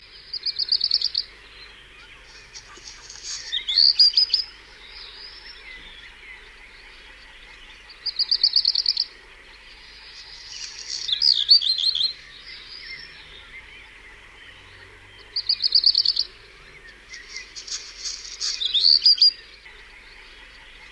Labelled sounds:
Black Redstart (Phoenicurus ochruros)
- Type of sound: song
- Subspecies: gibraltariensis
- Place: Gmina Białowieża (near Budy), hajnowski, podlaskie, Poland
- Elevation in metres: 160
- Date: 2011-05-22 04:00